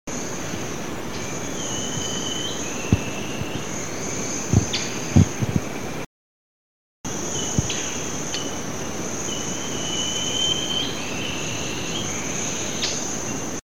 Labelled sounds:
White-throated Antbird (Oneillornis salvini)
- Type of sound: song
- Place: Paucarillo, rio Orosa, Loreto, Peru
- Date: 1996-08-10
- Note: two songs originally at least 30 sec apart, same bird, dawn